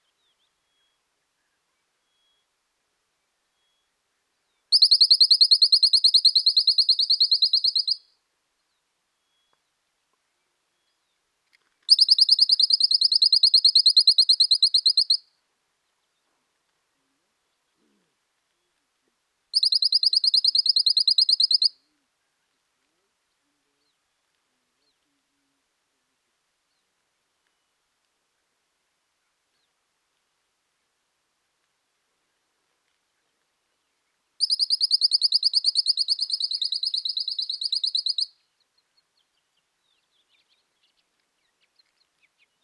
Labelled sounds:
Pleske's Ground Jay (Podoces pleskei)